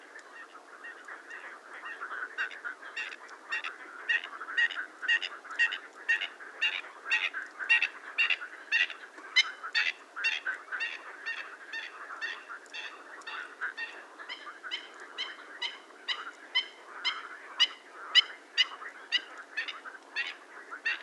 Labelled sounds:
Black-winged Stilt (Himantopus himantopus)
- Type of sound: call, flight call
- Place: Arrondissement de Caen (near Saint-Pierre-du-Jonquet), Calvados, Normandy, France
- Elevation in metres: 0
- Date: 2024-04-07 23:50